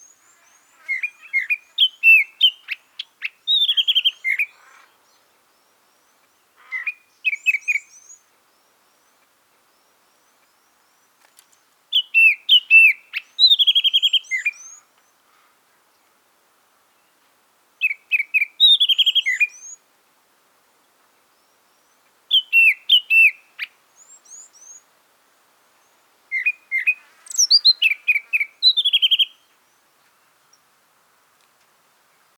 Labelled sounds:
White-throated Robin-Chat (Cossypha humeralis)
- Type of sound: song